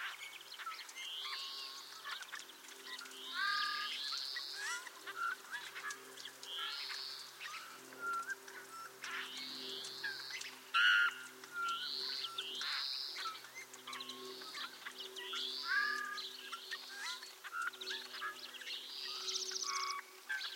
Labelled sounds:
Eurasian Bullfinch (Pyrrhula pyrrhula)
- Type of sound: song